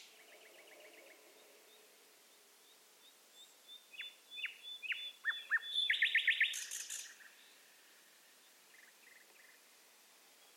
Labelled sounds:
Common Nightingale (Luscinia megarhynchos)
- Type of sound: song